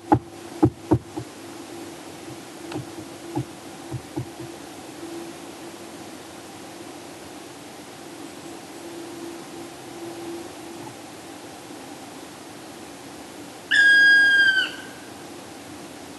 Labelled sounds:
Black Woodpecker (Dryocopus martius)
- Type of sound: drumming